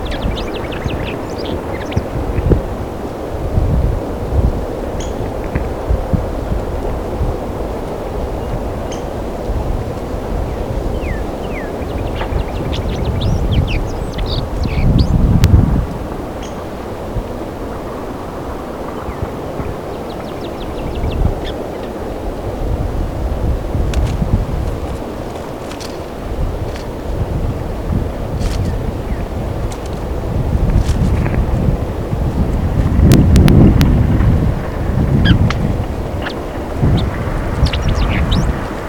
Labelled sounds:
Song Sparrow (Melospiza melodia)
- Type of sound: song
- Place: Michigan, Metro Beach Metropark, United States
- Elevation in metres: 175
- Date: 2007-02-21
- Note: 'Winter' song